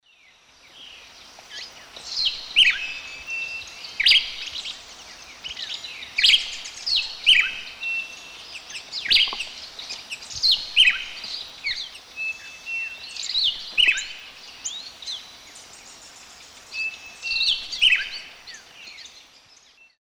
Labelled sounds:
Superciliated Wren (Cantorchilus superciliaris)
- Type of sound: duet
- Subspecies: superciliaris
- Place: Guayas: "Ecuasal", near Salinas, Santa Elena Peninsula, Ecuador
- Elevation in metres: 10